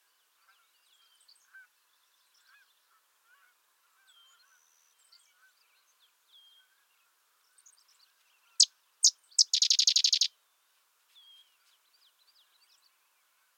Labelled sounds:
Sedge Wren (Cistothorus stellaris)